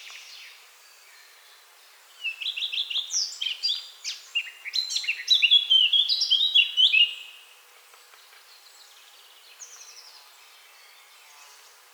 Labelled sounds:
Eurasian Blackcap (Sylvia atricapilla)
- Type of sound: song